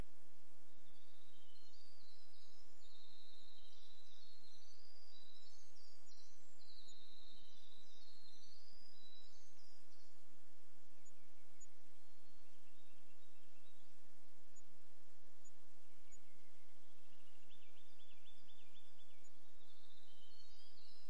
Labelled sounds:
Winter Wren (Troglodytes hiemalis)
- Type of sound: song
- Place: Division No. 10, Subd. C (near Happy Valley-Goose Bay), Division No. 10, Newfoundland and Labrador, Canada
- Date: 2017-06-13 05:30